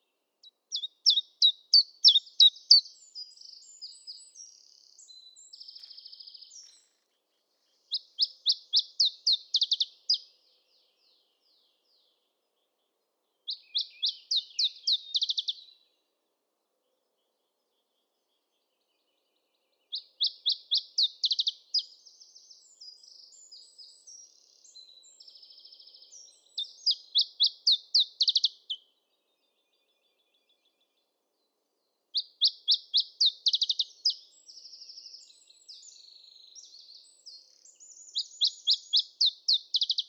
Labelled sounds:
Iberian Chiffchaff (Phylloscopus ibericus)
- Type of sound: song, alternate song, mixed song
- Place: Fontainebleau, Seine-et-Marne, Île-de-France, France
- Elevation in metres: 130
- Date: 2020-05-12 06:00